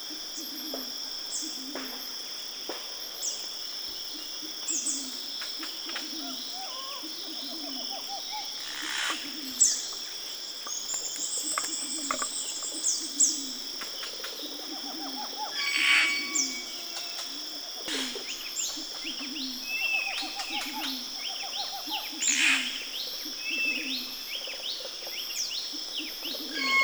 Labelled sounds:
Hooded Pitohui (Pitohui dichrous)
- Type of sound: call